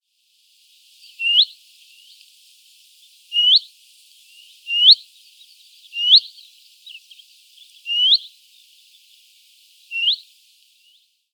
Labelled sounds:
Willow Warbler (Phylloscopus trochilus)
- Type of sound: call
- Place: Berg, Rederstall, Dithmarschen, Schleswig-Holstein, Germany
- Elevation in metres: 3
- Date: 2011-06-02
- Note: in mixed farm- and pasture land with wall hedges